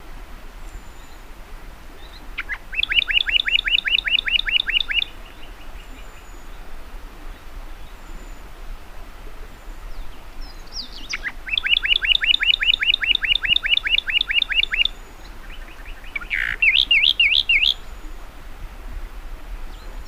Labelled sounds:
Madagascar Swamp Warbler (Acrocephalus newtoni)
- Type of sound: song
- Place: Eulophiella, Madagascar
- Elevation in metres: 950
- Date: 2022-09-16 12:40